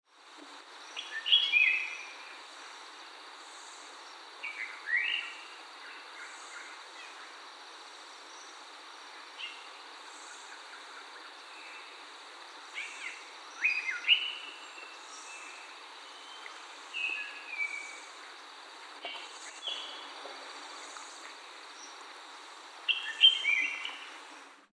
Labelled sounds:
Waller's Starling (Onychognathus walleri)
- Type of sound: Call
- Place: Amani Mountain Reserve, Tanga, Tanzania
- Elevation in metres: 1600
- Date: 2011-11-06 15:09
- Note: Bird unseen while singing